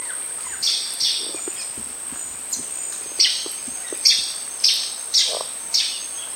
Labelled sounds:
Black-chinned Antbird (Hypocnemoides melanopogon)
- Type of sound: call
- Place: Montsinéry-Tonnegrande, Rivière des Cascades, French Guiana
- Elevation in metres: 10
- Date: 2019-04-02 09:00